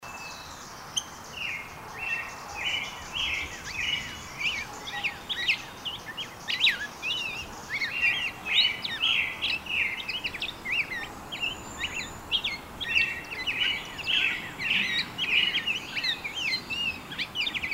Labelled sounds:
Rose-breasted Grosbeak (Pheucticus ludovicianus)
- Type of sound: call, song
- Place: Knoxville, Tennessee, United States
- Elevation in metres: 100
- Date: 2012-04-25
- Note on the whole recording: A lone male singing from the top of a pine in my front yard, never heard a song complex from this species quite this long and complicated, it was quite silent like a subsong and this recording is amplified. All three of these recordings were done simultaniously and cut up to fit on XC